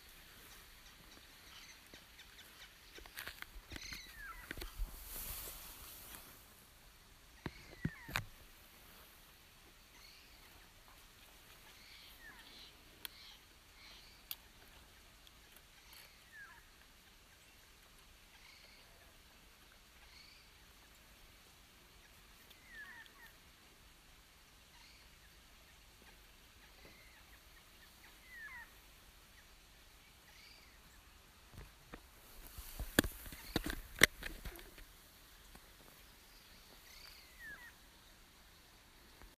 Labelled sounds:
Mountain Quail (Oreortyx pictus)
- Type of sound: alarm call